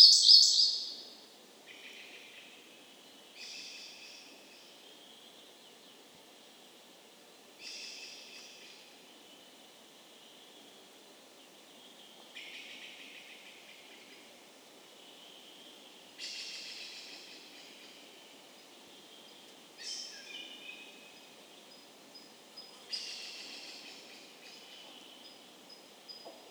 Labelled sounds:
Siberian Blue Robin (Larvivora cyane)
- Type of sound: song